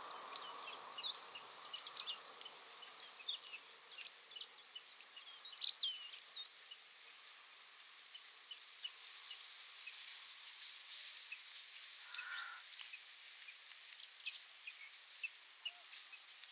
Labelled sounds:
Eurasian Penduline Tit (Remiz pendulinus)